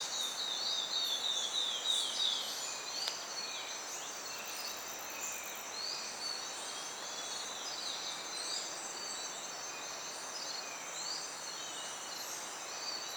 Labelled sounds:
Buff-rumped Warbler (Myiothlypis fulvicauda)
- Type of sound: song
- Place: Reserva Natural Cañon del Río Claro “ El Refugio”, Antioquia, Colombia
- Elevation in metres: 350
- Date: 2012-09-08 08:00